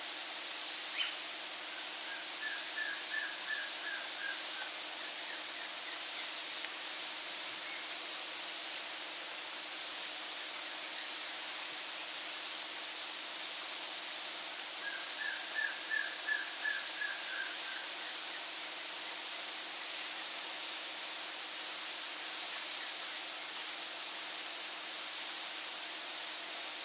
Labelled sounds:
White-bibbed Antbird (Myrmoderus loricatus)
- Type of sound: song